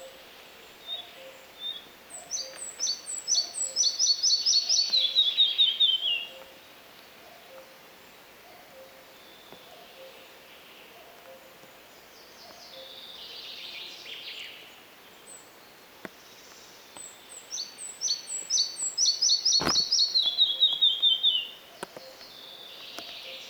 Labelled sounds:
Red-breasted Flycatcher (Ficedula parva)